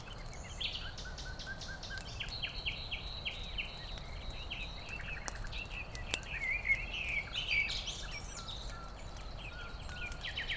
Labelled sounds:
Common Blackbird (Turdus merula)